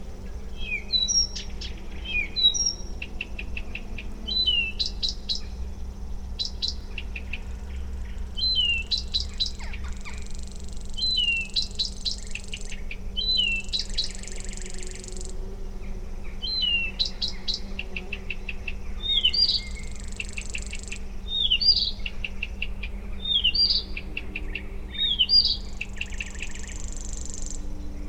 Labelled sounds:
Common Grasshopper Warbler (Locustella naevia)
- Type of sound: song
- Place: Farnebofjärdens Nationalpark, Uppland, Sweden
- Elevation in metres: 60
- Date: 2021-06-15 23:05
- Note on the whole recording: The mystery is the Locustella naevia/lanceolata like song heard from 00:06 and onwards. Is it just a somewhat harsh sounding Locustella naevia?